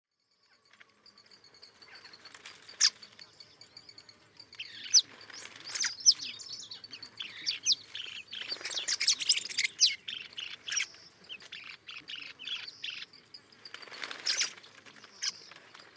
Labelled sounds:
Sakalava Weaver (Ploceus sakalava)
- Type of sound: call
- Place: La Mangrove, Toliara, Madagascar
- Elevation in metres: 0
- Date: 2015-11-07 17:40